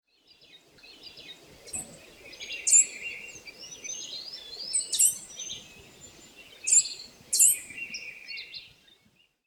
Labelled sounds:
Swallow Tanager (Tersina viridis)
- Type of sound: call
- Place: Campo Belo do Sul - Santa Catarina State, Brazil
- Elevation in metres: 1017
- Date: 2011-12-13 11:12